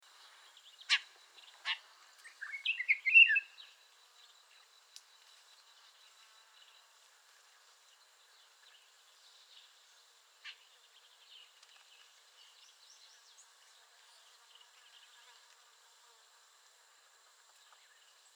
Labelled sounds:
Scott's Oriole (Icterus parisorum)
- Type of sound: call, subsong
- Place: Leslie Canyon National Wildlife Refuge, Cochise County, Arizona, United States
- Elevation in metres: 1400
- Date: 2022-08-30 08:29